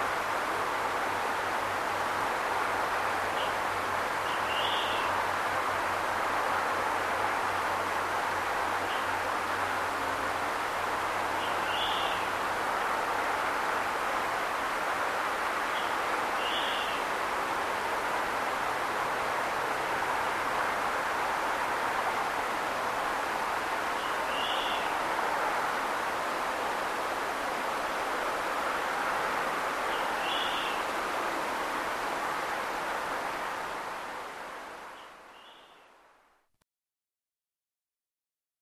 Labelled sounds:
Water Rail (Rallus aquaticus)
- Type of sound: song